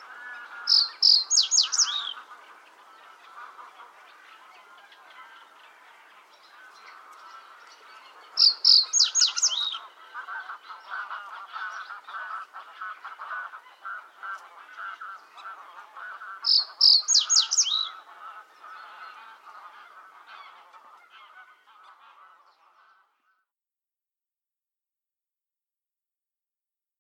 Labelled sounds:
Common Reed Bunting (Emberiza schoeniclus)
- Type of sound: song